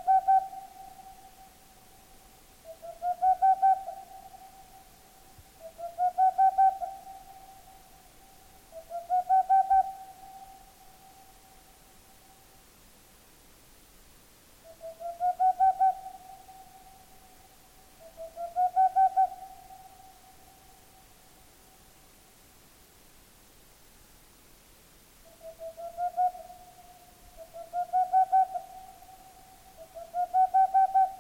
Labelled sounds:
Boreal Owl (Aegolius funereus)
- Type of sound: song